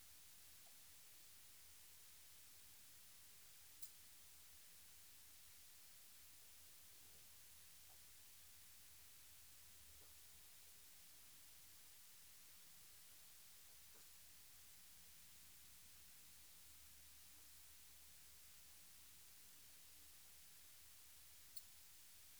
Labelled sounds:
Werner's Bright Bush-cricket (Poecilimon werneri)
- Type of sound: ? calling song